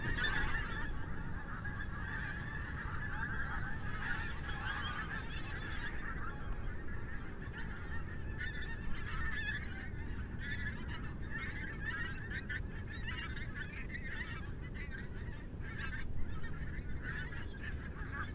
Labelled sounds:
Pink-footed Goose (Anser brachyrhynchus)
- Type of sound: call, flight call
- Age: adult
- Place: Budle Bay, Northumberland, England, United Kingdom
- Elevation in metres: 0
- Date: 2019-11-07 07:43
- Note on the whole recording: Pink-footed geese call ... not filtered ... parabolic ... background noise ... birds leaving roost